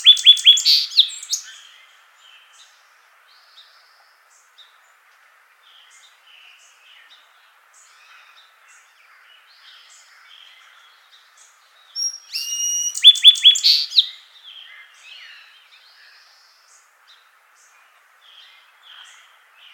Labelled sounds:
Song Sparrow (Melospiza melodia)
- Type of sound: song